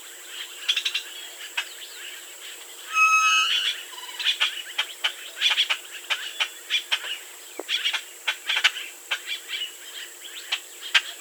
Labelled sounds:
Great-tailed Grackle (Quiscalus mexicanus)